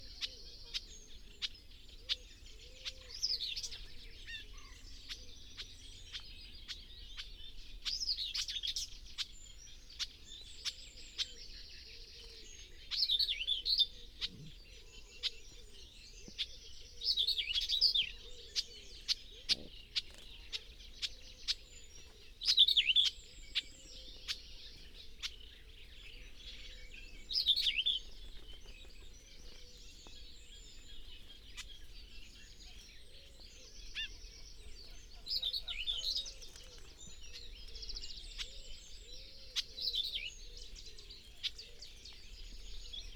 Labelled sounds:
Eurasian Reed Warbler (Acrocephalus scirpaceus)
- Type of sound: call
- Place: Mendip District, Somerset, England, United Kingdom
- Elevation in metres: 0
- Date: 2017-05-14 05:54